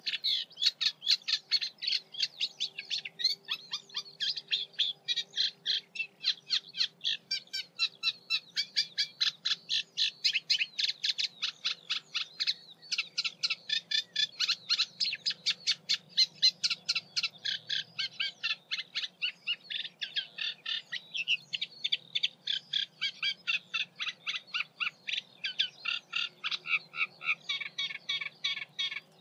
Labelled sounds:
Eurasian Reed Warbler (Acrocephalus scirpaceus)
- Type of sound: song
- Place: Oder-Spree (near Storkow), Brandenburg, Germany
- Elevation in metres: 40
- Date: 2022-05-16 04:58